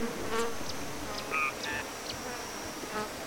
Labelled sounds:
Temminck's Courser (Cursorius temminckii)
- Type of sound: flight call
- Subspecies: aridus
- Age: adult
- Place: Baia Farta (near Calohanga), Baía Farta, Benguela, Angola
- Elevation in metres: 360
- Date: 2018-05-11 11:00
- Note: Two birds were flying and calling over arid Vachellia scrub savannah. It's not known if the call is of a single bird or two birds with slightly different calls